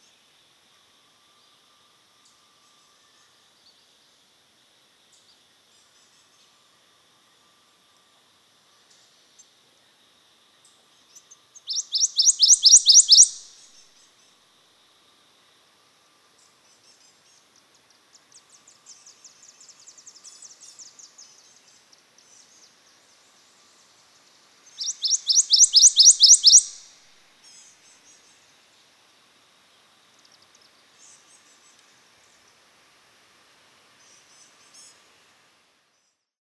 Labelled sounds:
Prothonotary Warbler (Protonotaria citrea)